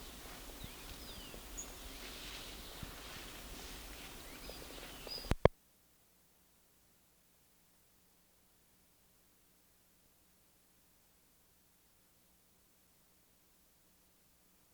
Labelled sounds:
Rwenzori Double-collared Sunbird (Cinnyris stuhlmanni)